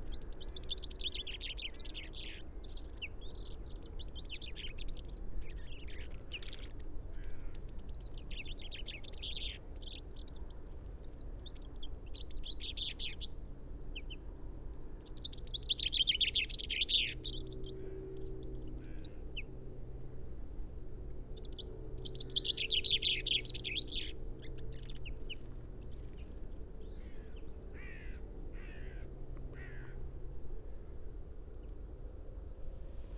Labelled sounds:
Common Chaffinch (Fringilla coelebs)